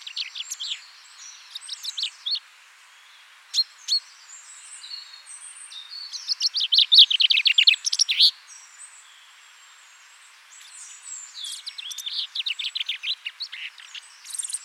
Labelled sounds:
Common Chaffinch (Fringilla coelebs)
- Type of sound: call